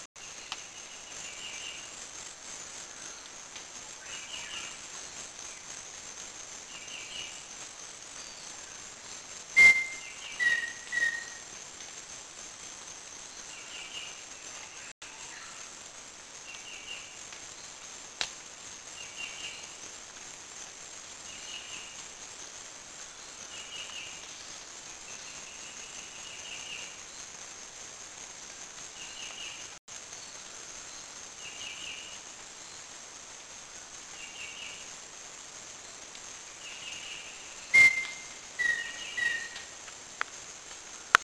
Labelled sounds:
Black-faced Antthrush (Formicarius analis)
- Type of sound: song